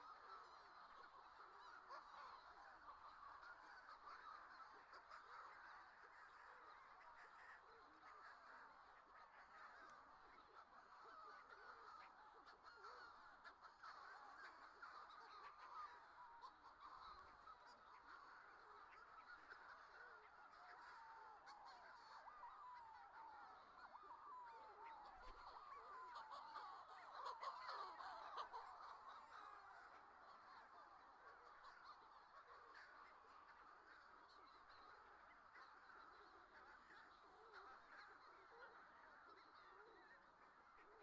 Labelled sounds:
Manx Shearwater (Puffinus puffinus)